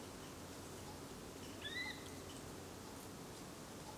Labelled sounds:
Little Grebe (Tachybaptus ruficollis)
- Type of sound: flight call
- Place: tuin Guus, Laplacestraat Amsterdam, Netherlands
- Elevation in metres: 0
- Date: 2019-07-22 02:29